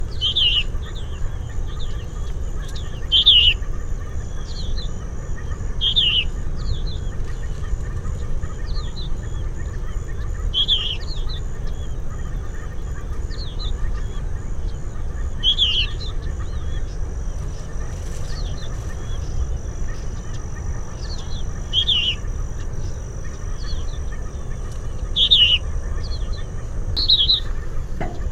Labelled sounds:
Grey-crowned Yellowthroat (Geothlypis poliocephala)
- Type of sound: call
- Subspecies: palpebralis
- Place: Minatitlán, Minatitlán, Veracruz, Mexico
- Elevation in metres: 30
- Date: 2019-02-07 19:00